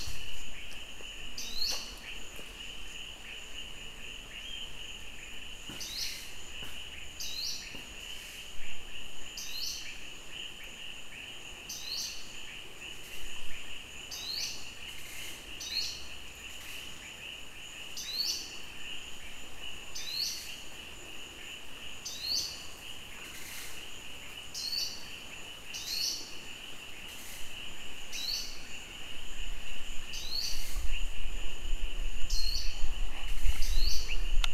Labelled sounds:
Black-throated Antbird (Myrmophylax atrothorax)
- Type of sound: call